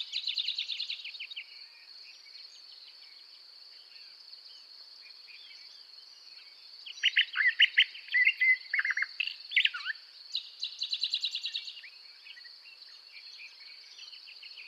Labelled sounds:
Curve-billed Thrasher (Toxostoma curvirostre)
- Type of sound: song